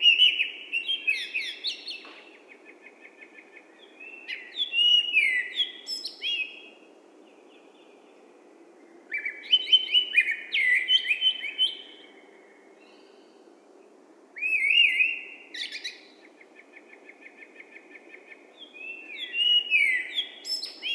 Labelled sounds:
Chinese Blackbird (Turdus mandarinus)
- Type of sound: dawn song